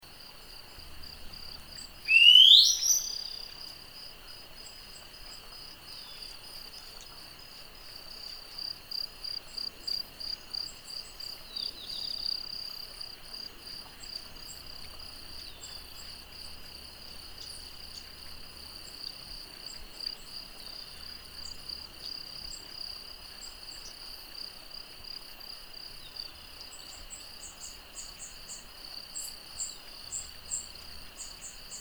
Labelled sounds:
Chestnut-capped Piha (Lipaugus weberi)
- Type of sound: song
- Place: RNA Arrierito Antioqueño, Anorí, Antioquia, Colombia
- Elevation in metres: 1900
- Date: 2011-06-17 10:30
- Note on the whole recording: natural vocalization; very distant bird and somewhat off focus